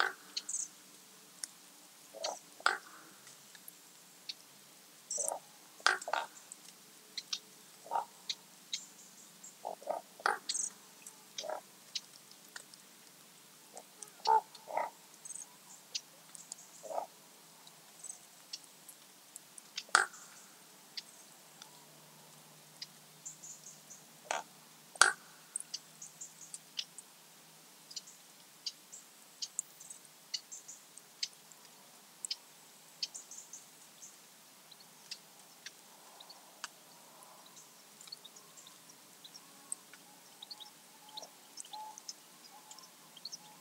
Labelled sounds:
Northern Raven (Corvus corax)
- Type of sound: call